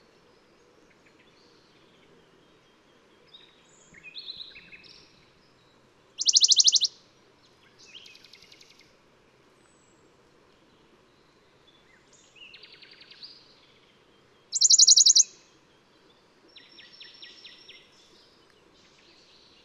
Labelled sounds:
Western Bonelli's Warbler (Phylloscopus bonelli)
- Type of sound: song